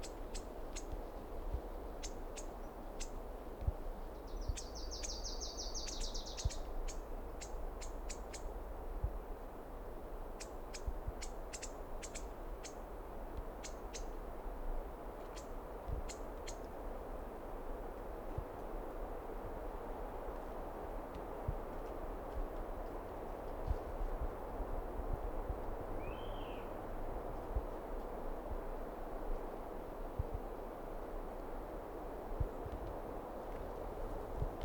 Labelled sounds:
Cabanis's Wren (Cantorchilus modestus)